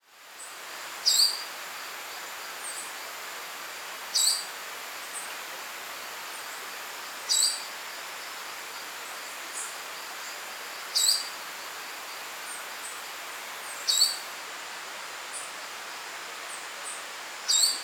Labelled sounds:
Plain-brown Woodcreeper (Dendrocincla fuliginosa)
- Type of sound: call
- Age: adult
- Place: Otongachi Reserve, Ecuador
- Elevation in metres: 850
- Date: 2023-07-15 16:30